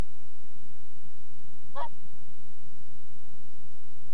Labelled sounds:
Whooper Swan (Cygnus cygnus)
- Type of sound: nocturnal flight call
- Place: Carne, Wexford, County Wexford, Ireland
- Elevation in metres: 0
- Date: 2022-09-16 00:00